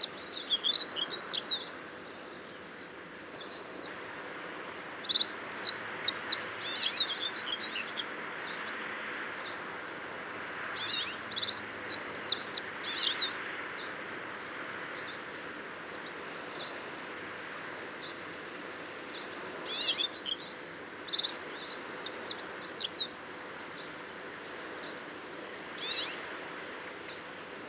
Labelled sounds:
Common Reed Bunting (Emberiza schoeniclus)
- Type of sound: song